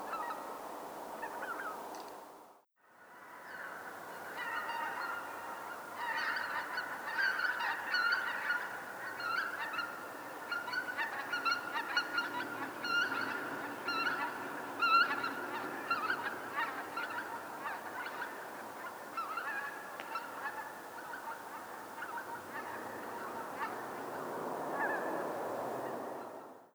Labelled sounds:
Greater White-fronted Goose (Anser albifrons)